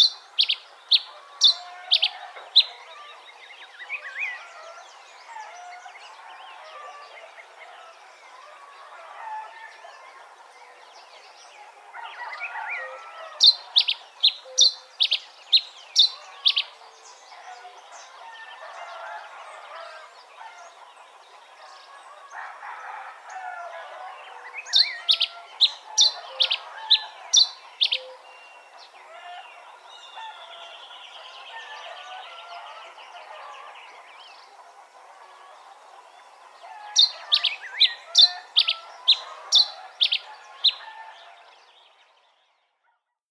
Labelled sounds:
Grey Pileated Finch (Coryphospingus pileatus)
- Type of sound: song